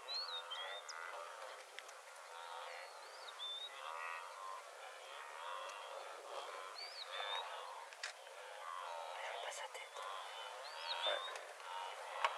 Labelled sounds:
Rufous-naped Lark (Mirafra africana)
- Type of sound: call